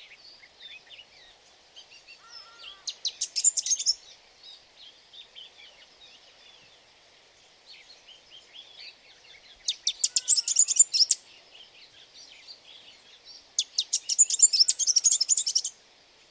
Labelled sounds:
Red-chested Sunbird (Cinnyris erythrocercus)
- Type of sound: song